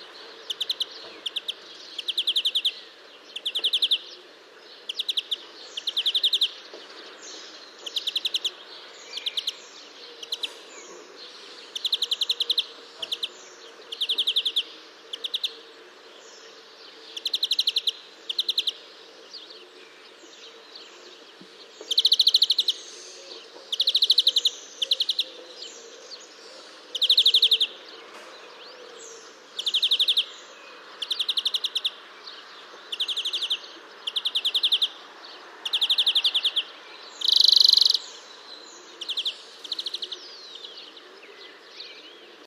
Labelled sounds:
European Greenfinch (Chloris chloris)
- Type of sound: song